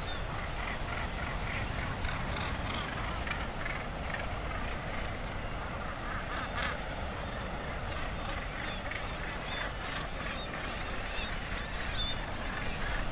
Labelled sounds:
Northern Gannet (Morus bassanus)